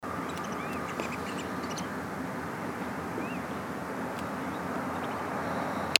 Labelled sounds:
Long-billed Dowitcher (Limnodromus scolopaceus)
- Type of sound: flight call
- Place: Zambujal, Portugal
- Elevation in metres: 10
- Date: 2012-01-20
- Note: bird flying away